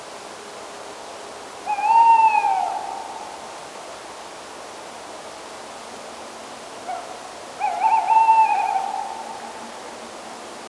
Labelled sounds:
Tawny Owl (Strix aluco)
- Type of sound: song
- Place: Gmina Turawa (near Zawada), województwo opolskie, Poland
- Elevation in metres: 170
- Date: 2022-02-10 19:00
- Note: the same individual as in the recording XC757496